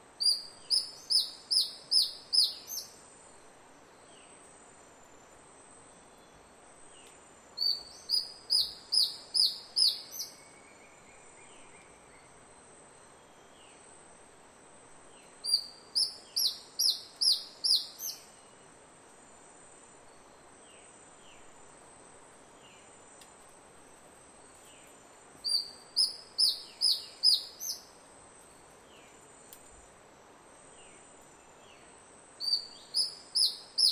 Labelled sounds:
Magdalena Antbird (Sipia palliata)
- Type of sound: song